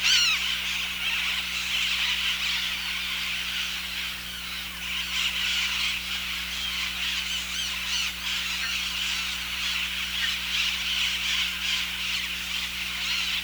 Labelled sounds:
Blue-crowned Parakeet (Thectocercus acuticaudatus)
- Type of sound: flight call